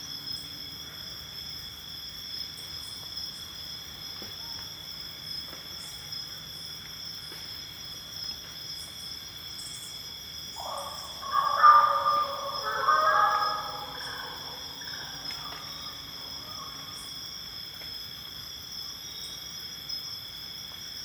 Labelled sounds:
Orange-footed Scrubfowl (Megapodius reinwardt)
- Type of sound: song